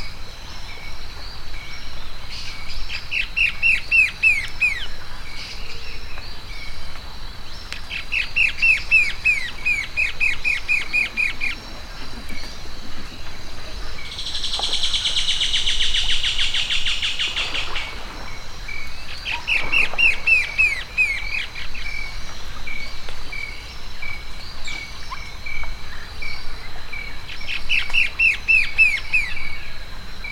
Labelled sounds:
Silvery-flanked Antwren (Myrmotherula luctuosa)
- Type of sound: song